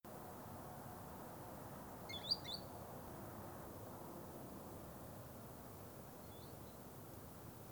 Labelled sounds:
Green Sandpiper (Tringa ochropus)
- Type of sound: flight call, nocturnal flight call
- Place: Arnhem, Arnhem, Gelderland, Netherlands
- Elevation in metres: 10
- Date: 2018-08-23 05:34